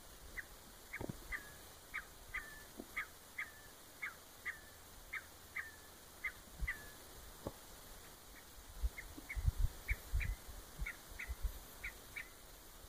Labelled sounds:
Scaled Quail (Callipepla squamata)
- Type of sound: call
- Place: Silver City, Grant County, New Mexico, United States
- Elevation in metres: 1600
- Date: 2016-01-23 17:00